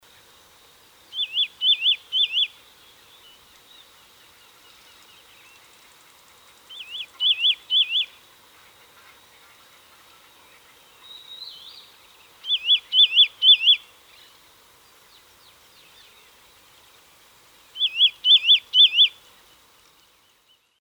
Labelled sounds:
Grey-eyed Greenlet (Hylophilus amaurocephalus)
- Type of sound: song
- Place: Palmeiras, Chapada Diamantina, Bahia., Brazil
- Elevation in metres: 800
- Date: 2001-11-21 08:11